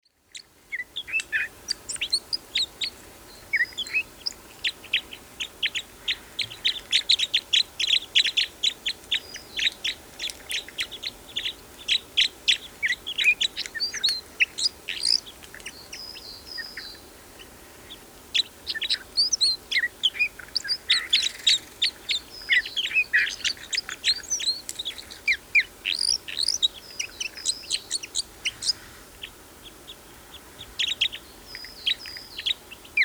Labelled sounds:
Red Crossbill (Loxia curvirostra)
- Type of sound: call, song
- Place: Bunken Plantage, Hulsig, Frederikshavn Municipality, North Denmark Region, Denmark
- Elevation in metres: 20
- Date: 2018-02-13 10:30
- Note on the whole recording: Flock of c 30 in spruce trees